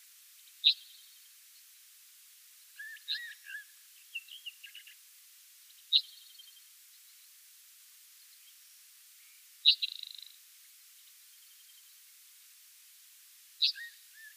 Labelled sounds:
Eastern Meadowlark (Sturnella magna)
- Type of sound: call